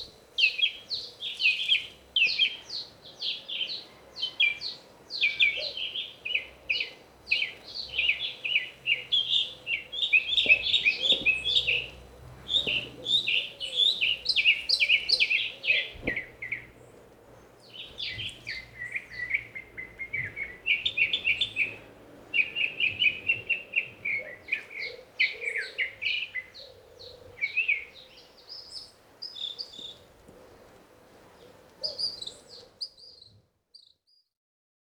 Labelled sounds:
Northern Mockingbird (Mimus polyglottos)